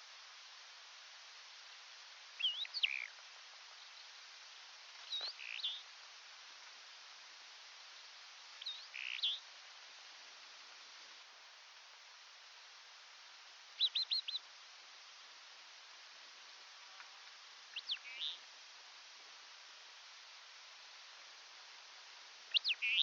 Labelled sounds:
Rudd's Lark (Heteromirafra ruddi)